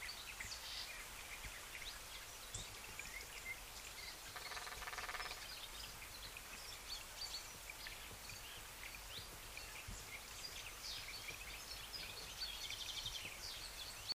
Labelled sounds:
Lesser Spotted Woodpecker (Dryobates minor)